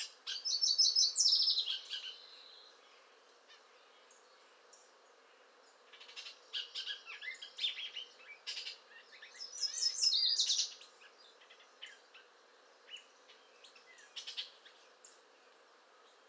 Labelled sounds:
Bullock's Oriole (Icterus bullockii)